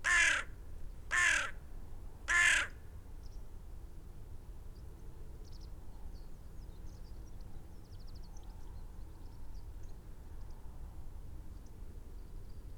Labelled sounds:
Carrion Crow (Corvus corone)